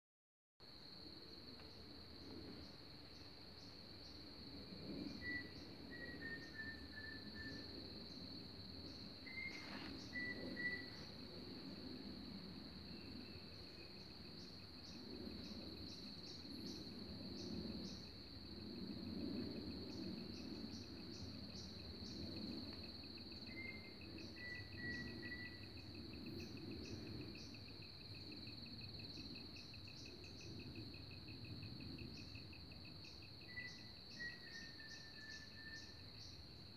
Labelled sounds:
Black-faced Antthrush (Formicarius analis)
- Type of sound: song
- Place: RNA Pauxi Pauxi, San Vicente de Chucurí, Santander, Colombia
- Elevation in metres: 1200
- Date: 2016-09-24 06:00